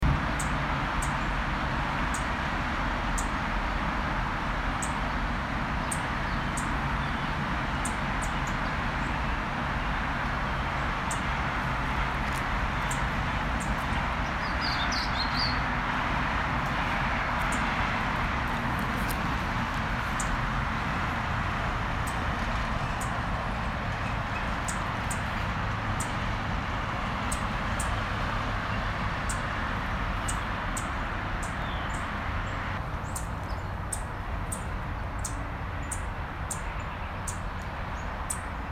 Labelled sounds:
Townsend's Warbler (Setophaga townsendi)
- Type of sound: call, song
- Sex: male
- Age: adult
- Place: Bond Park (near Los Angeles), Los Angeles County, California, United States
- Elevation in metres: 120
- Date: 2022-03-23 08:30